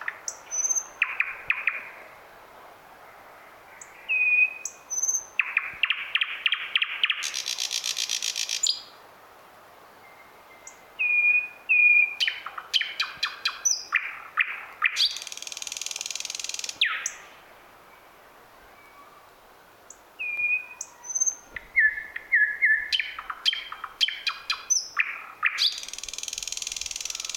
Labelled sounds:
Thrush Nightingale (Luscinia luscinia)
- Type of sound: song